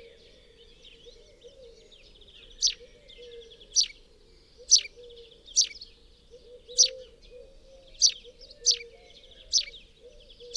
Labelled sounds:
Eurasian Tree Sparrow (Passer montanus)
- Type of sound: call